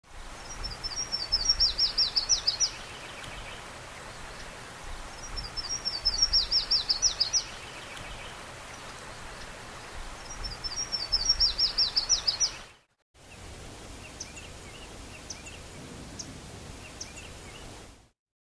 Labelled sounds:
Yellow-throated Warbler (Setophaga dominica)
- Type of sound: call, song
- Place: Garner St Pk, Uvalde Co., TX, United States